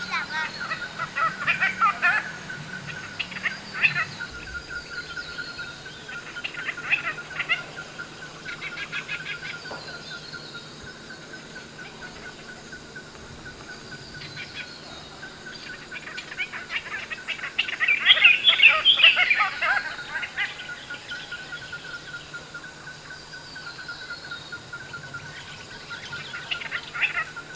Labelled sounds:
Swamp Palm Bulbul (Thescelocichla leucopleura)